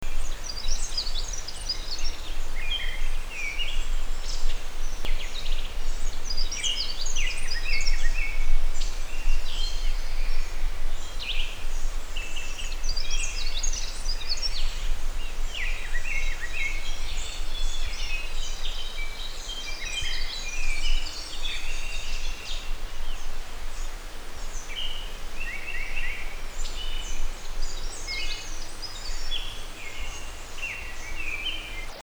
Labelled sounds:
Rufous-browed Wren (Troglodytes rufociliatus)
- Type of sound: song
- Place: Fuentes Georginas, Quetzaltenango, Guatemala
- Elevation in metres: 2300
- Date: 1991-04-11 07:00